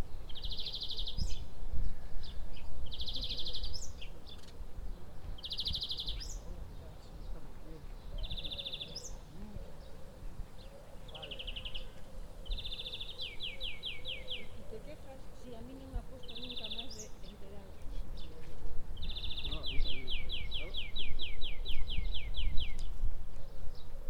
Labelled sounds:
European Greenfinch (Chloris chloris)
- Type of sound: song